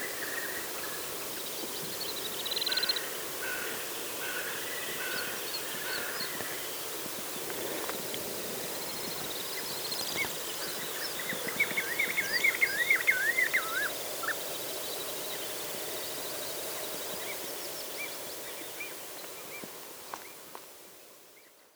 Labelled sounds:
Temminck's Stint (Calidris temminckii)